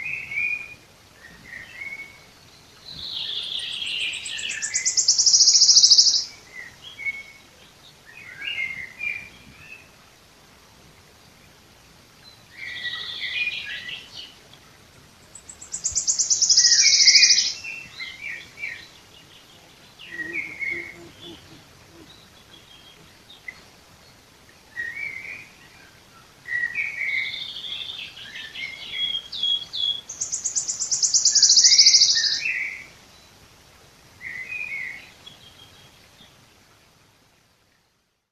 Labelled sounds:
Wood Warbler (Phylloscopus sibilatrix)
- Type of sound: song